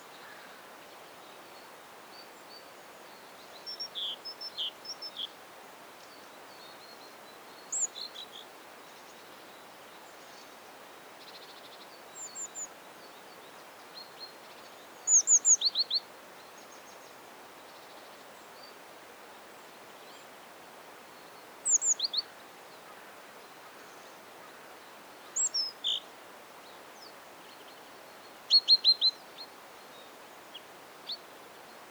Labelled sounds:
Great Tit (Parus major)